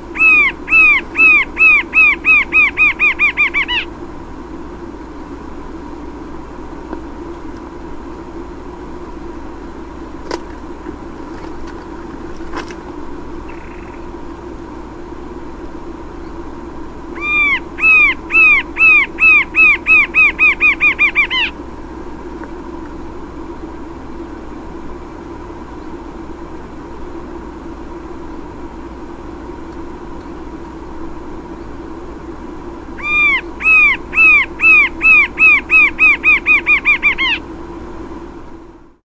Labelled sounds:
Rufous-capped Antshrike (Thamnophilus ruficapillus)
- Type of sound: song